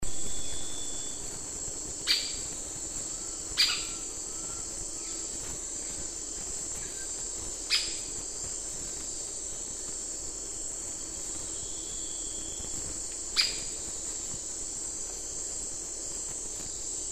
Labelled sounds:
Olive-backed Foliage-gleaner (Automolus infuscatus)
- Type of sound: call
- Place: San Lorenzo, Loreto, Peru
- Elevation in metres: 160
- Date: 2013-06-09 17:00